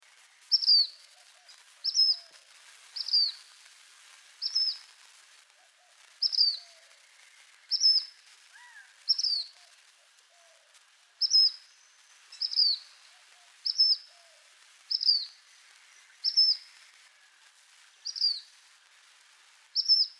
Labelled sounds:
Black Phoebe (Sayornis nigricans)
- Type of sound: dawn song
- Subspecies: semiater
- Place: Portal, Arizona, United States
- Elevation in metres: 1400
- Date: 2022-04-29 05:26